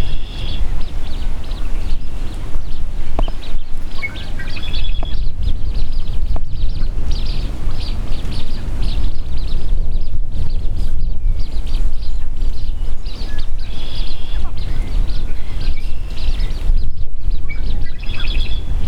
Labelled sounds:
Blue-winged Teal (Spatula discors)
- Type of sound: call